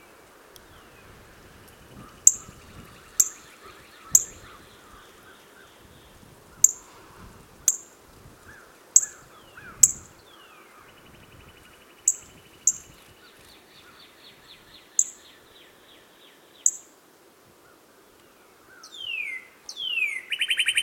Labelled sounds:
Northern Cardinal (Cardinalis cardinalis)
- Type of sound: song